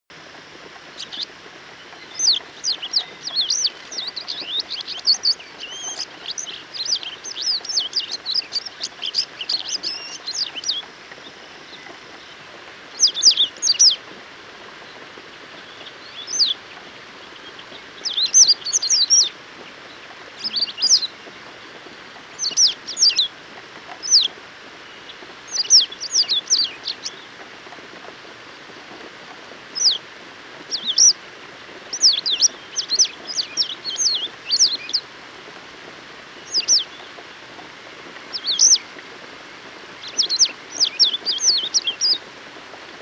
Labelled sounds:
Mekong Wagtail (Motacilla samveasnae)
- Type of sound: song
- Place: Srepok river, Dak Lak Province, Vietnam
- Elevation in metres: 170
- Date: 2013-01-08 07:24